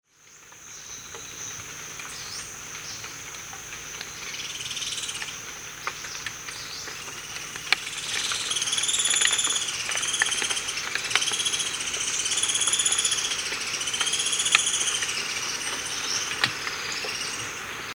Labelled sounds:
Moss-backed Tanager (Bangsia edwardsi)
- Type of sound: call
- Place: Esmeraldas: trail with new camp after Inefan trail, Ecuador
- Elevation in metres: 925
- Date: 1996-11-13 17:30